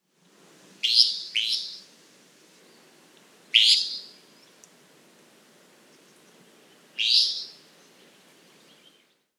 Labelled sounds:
Restless Flycatcher (Myiagra inquieta)
- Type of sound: call
- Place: Congelin Dam, Dryandra Woodland, Western Australia, Australia
- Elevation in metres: 280
- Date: 2017-07-25 09:00